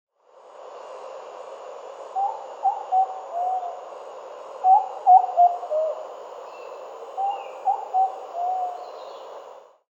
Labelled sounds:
Short-billed Pigeon (Patagioenas nigrirostris)
- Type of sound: song
- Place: Achiote road, Panama
- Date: 2015-03-07 08:00